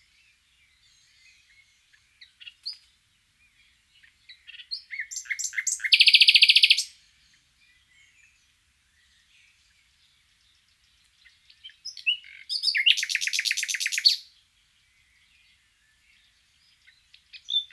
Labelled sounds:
Common Nightingale (Luscinia megarhynchos)
- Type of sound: song